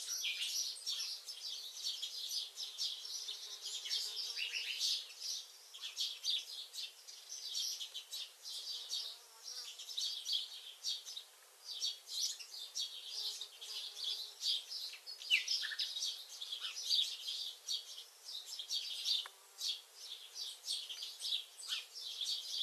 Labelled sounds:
House Sparrow (Passer domesticus)